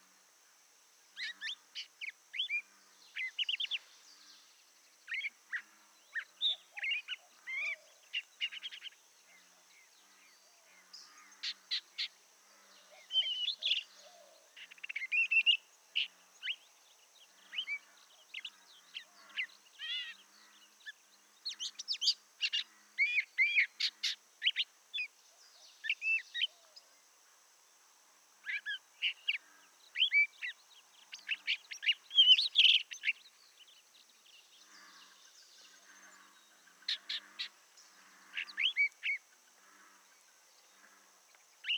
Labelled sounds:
Crissal Thrasher (Toxostoma crissale)